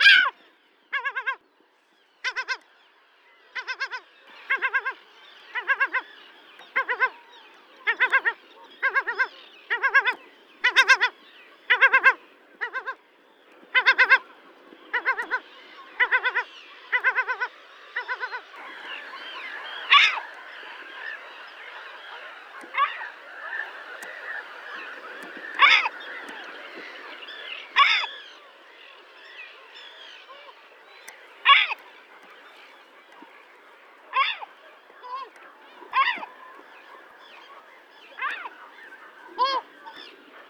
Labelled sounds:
Caspian Gull (Larus cachinnans)
- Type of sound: flight call